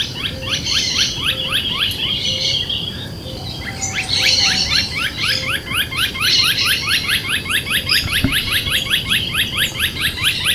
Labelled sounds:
Planalto Woodcreeper (Dendrocolaptes platyrostris)
- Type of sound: song